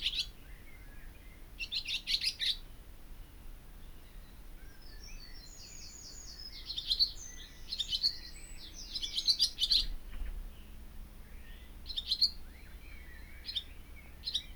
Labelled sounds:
Barn Swallow (Hirundo rustica)
- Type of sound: song